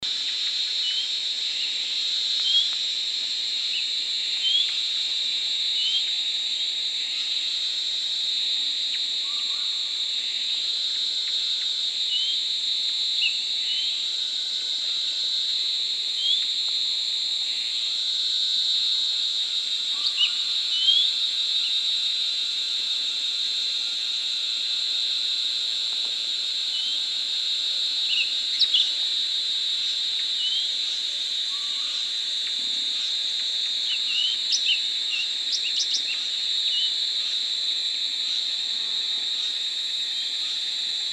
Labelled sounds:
Bornean Leafbird (Chloropsis kinabaluensis)
- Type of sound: song
- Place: Bakalalan-Bario Rd, Sarawak, Indonesia
- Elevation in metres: 1150
- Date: 2014-04-15 13:17